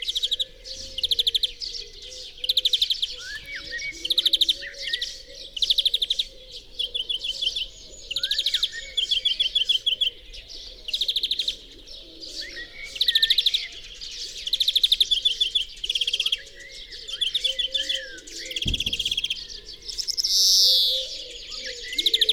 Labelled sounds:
European Greenfinch (Chloris chloris)
- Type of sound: song
- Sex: male
- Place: Ryedale District (near Helperthorpe), North Yorkshire, England, United Kingdom
- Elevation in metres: 80
- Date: 2012-04-27 05:37
- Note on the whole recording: Greenfinch soundscape ... not filtered ... parabolic ... bird scarers